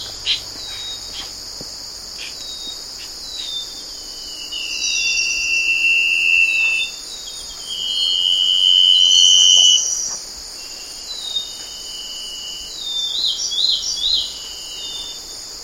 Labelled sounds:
Moluccan Monarch (Symposiachrus bimaculatus)
- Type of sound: call, song
- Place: Buli Road, East Halmahera, North Maluku, Indonesia
- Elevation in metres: 550
- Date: 2015-10-01 08:30